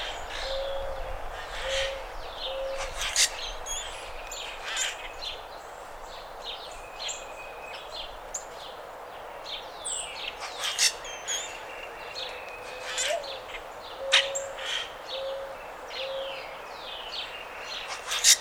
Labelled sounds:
Common Grackle (Quiscalus quiscula)
- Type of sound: song